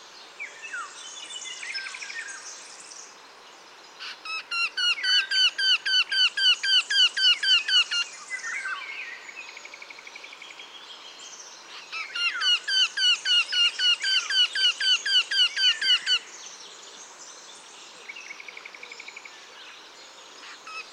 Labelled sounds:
Eurasian Wryneck (Jynx torquilla)
- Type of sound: song